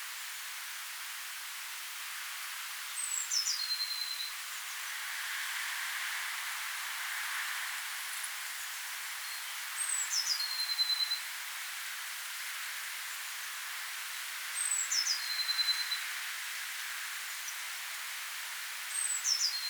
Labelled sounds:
Eurasian Blue Tit (Cyanistes caeruleus)
- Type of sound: song